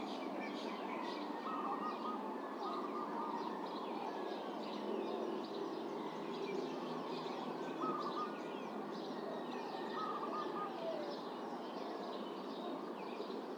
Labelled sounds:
Zebra Dove (Geopelia striata)